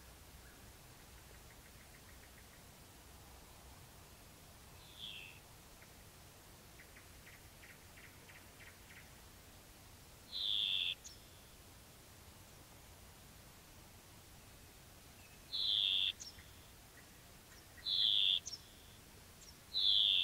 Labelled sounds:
Blyth's Reed Warbler (Acrocephalus dumetorum)